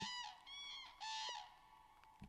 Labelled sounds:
Common Crane (Grus grus)
- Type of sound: song
- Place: Böleskogarna, Kalmar, Sweden
- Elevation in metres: 0
- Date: 2019-03-15 07:30